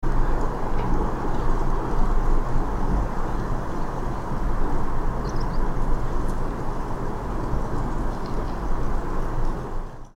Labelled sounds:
Meadow Pipit (Anthus pratensis)
- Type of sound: nocturnal flight call
- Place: Pihlajamäki, Helsinki, Uusimaa, Finland
- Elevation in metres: 40
- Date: 2023-11-03 06:32